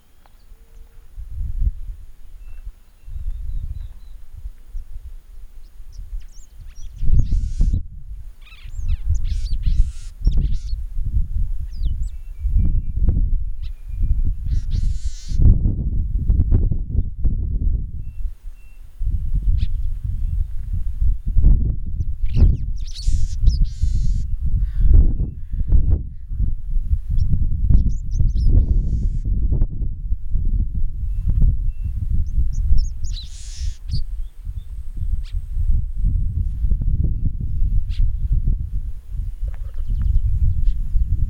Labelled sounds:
Red-breasted Blackbird (Leistes militaris)
- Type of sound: song